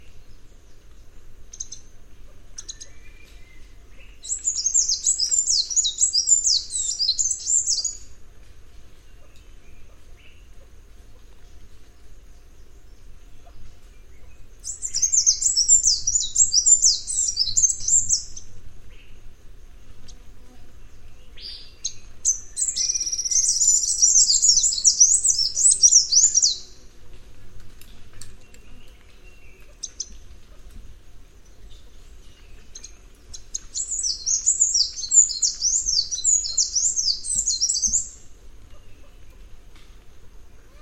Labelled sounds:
Crimson-backed Sunbird (Leptocoma minima)
- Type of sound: call
- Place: Khotigao, Uttara Kannada, Goa, India
- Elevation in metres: 110
- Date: 2009-02-26 07:10